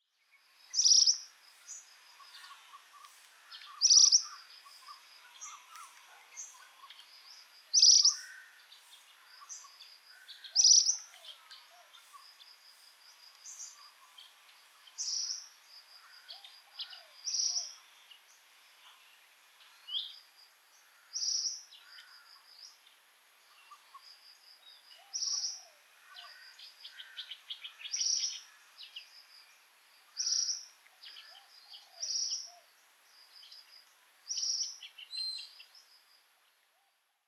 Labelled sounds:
Ashy Minivet (Pericrocotus divaricatus)
- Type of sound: call
- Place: Benchakitti Park, Bangkok, Krung Thep Maha Nakhon, Thailand
- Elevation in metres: 0
- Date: 2023-10-15 08:30